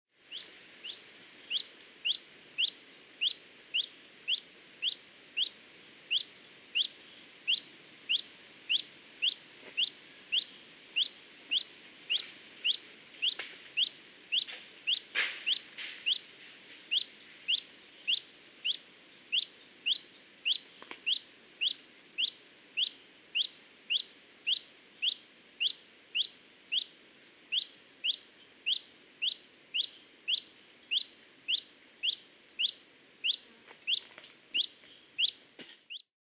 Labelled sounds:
Long-billed Hermit (Phaethornis longirostris)
- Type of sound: song
- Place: Panama Rainforest discovery center, Panama
- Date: 2015-02-25 14:00